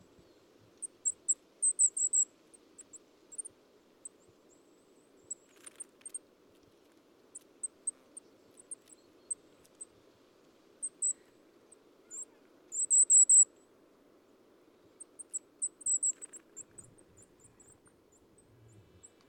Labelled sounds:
Goldcrest (Regulus regulus)
- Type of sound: call, wing fludder
- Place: Örskär, Uppland, Sweden
- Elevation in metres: 0
- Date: 2021-09-18 15:00